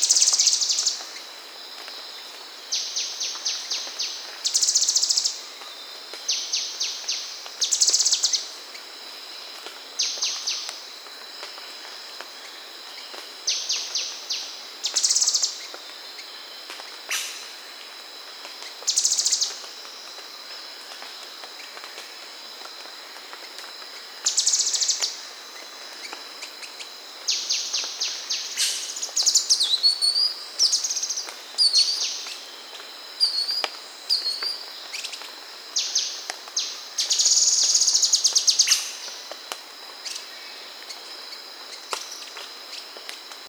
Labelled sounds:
Grey-headed Canary-flycatcher (Culicicapa ceylonensis)
- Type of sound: call